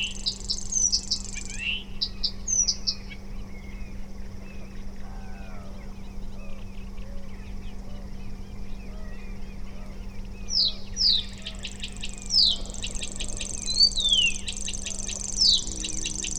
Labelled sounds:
Common Grasshopper Warbler (Locustella naevia)
- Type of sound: song